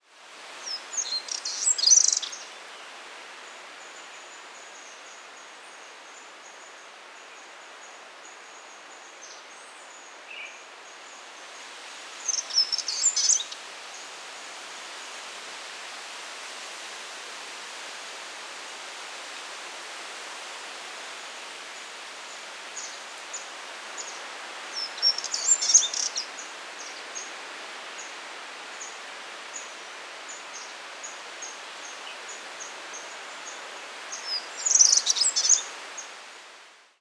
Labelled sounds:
Reunion Stonechat (Saxicola tectes)
- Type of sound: song
- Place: Forêt de Mare Longue, Saint-Philippe, Reunion Island, France
- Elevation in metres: 200
- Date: 2017-09-27 12:15
- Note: High-pass filtered (1000Hz, 6db)